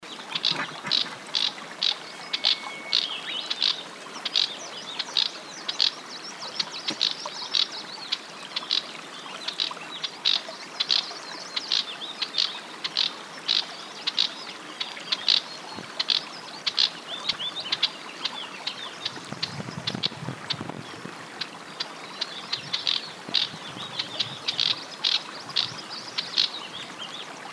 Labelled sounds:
Brown Bush Warbler (Locustella luteoventris)
- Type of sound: call
- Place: Longcanggou, Yingjing, Sichuan, China
- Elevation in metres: 2430
- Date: 2014-05-30 17:01
- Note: Same individual as XC183644